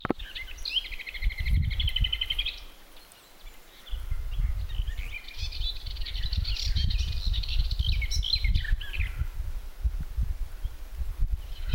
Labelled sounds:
Garden Warbler (Sylvia borin)
- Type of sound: song
- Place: Perserud, Arvika Municipality, Värmlands län, Sweden
- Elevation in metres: 120
- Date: 2018-07-08 12:00